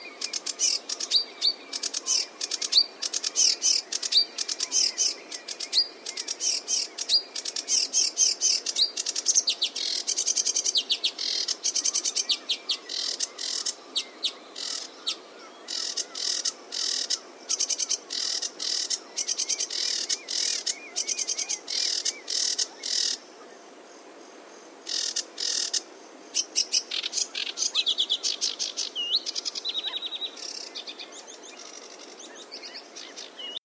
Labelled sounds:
Sedge Warbler (Acrocephalus schoenobaenus)
- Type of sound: Song
- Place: Brensholmen, Norway
- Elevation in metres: 50
- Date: 2010-07-10 23:00